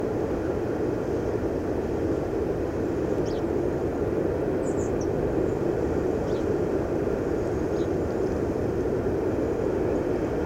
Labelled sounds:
Richard's Pipit (Anthus richardi)
- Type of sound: flight call
- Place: Arrondissement de Rochefort (near La Tremblade), Charente-Maritime, Nouvelle-Aquitaine, France
- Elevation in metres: 10
- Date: 2022-11-06 08:30